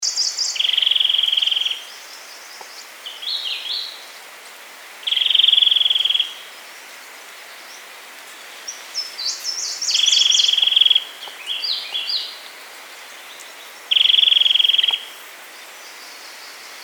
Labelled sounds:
Chestnut-vented Nuthatch (Sitta nagaensis)
- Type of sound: call
- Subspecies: montium
- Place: Wu Yi-Peng, Sichuan, China
- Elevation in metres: 2550
- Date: 2006-04-25 12:00